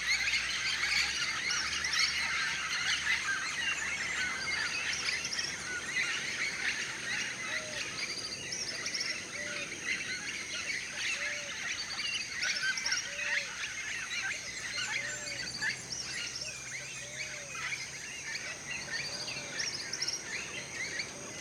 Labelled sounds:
Red-lored Amazon (Amazona autumnalis)
- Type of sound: flight call